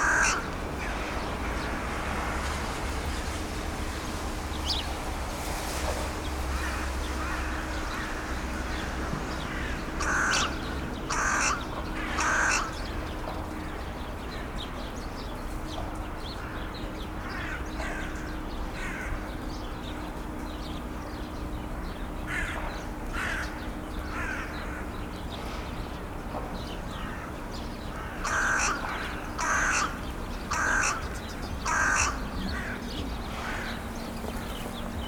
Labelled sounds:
Hooded Crow (Corvus cornix)
- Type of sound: call